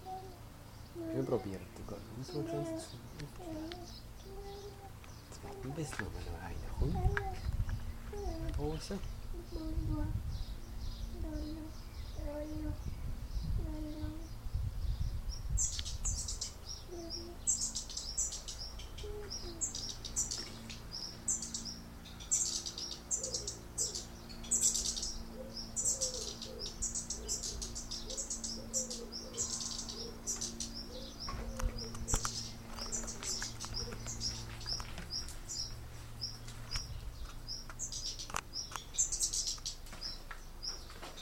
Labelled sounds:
Black Redstart (Phoenicurus ochruros)
- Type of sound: call
- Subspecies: gibraltariensis
- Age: juvenile
- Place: Rodersdorf, Dorneck, Solothurn, Switzerland
- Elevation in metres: 380
- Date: 2016-07-31
- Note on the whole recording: fledged juvenile